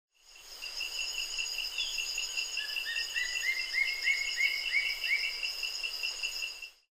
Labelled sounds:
Spotted Honeyguide (Indicator maculatus)
- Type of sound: call
- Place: Abrafo Forest, Ghana
- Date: 2022-03-23 17:00